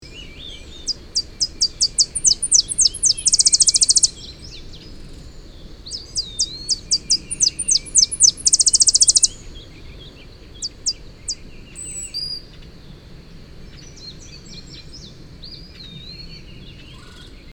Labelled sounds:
Tennessee Warbler (Leiothlypis peregrina)
- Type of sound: song
- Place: Jack's Bay, White River NWR, Arkansas Co., Arkansas, United States
- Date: 2009-04-27 07:00